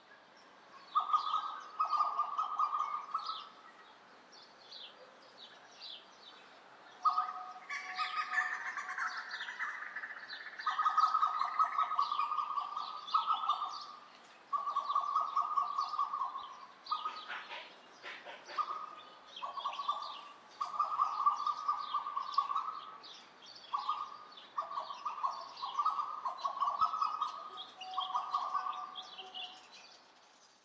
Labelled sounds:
Western Plantain-eater (Crinifer piscator)
- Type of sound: call
- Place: Almadies, Ngor, Dakar, Senegal
- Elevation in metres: 10
- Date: 2015-12-19 14:00
- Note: 4 birds together